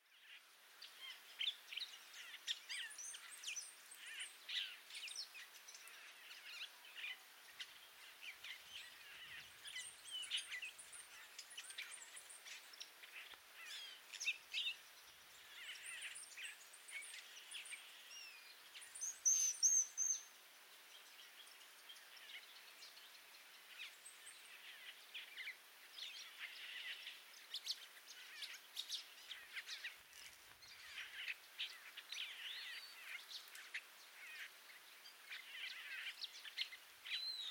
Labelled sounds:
Greater Blue-eared Starling (Lamprotornis chalybaeus)
- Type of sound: call, song
- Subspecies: chalybaeus
- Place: Langue de Barbarie NP, Saint-Louis, Senegal
- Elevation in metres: 0
- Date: 2015-04-04 10:30
- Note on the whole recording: Part of the same small flock as XC234646